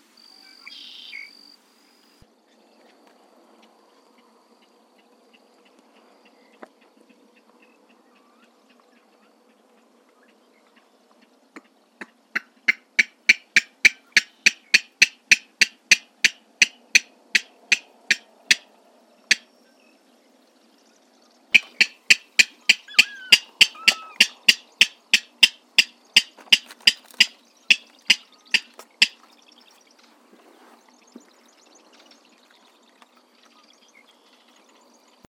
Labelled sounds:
King Rail (Rallus elegans)
- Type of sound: 'kek' series